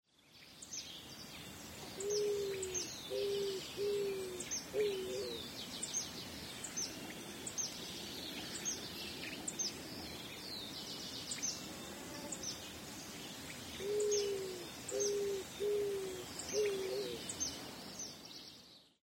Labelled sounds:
Eared Dove (Zenaida auriculata)
- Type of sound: song
- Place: Wetland El Yali, Las Salinas Quinta Region, Chile
- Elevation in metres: 50
- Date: 2007-12-09 08:00